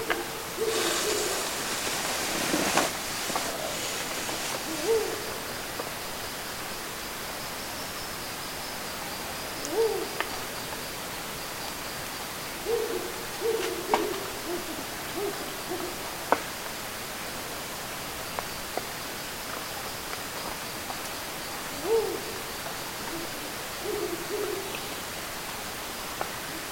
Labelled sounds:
African Wood Owl (Strix woodfordii)
- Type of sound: call